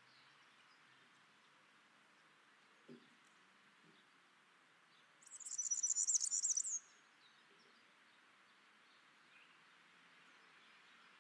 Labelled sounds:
European Serin (Serinus serinus)
- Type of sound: song